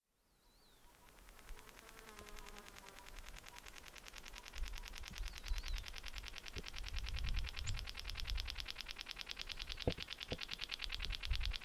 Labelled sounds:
Brown Bush Warbler (Locustella luteoventris)
- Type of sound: call, song
- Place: Mount Victoria, Myanmar
- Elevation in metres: 2800
- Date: 2016-03-31 10:00
- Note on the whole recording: 2800m. Song and call. Bird responding very strongly to playback on edge of track